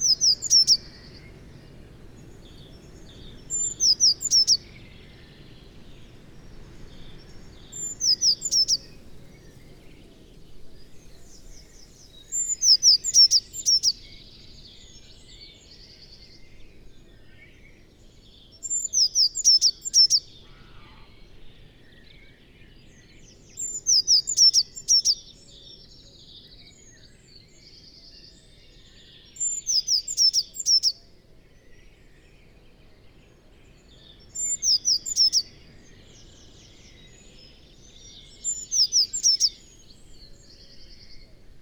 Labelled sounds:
Eurasian Blue Tit (Cyanistes caeruleus)
- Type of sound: song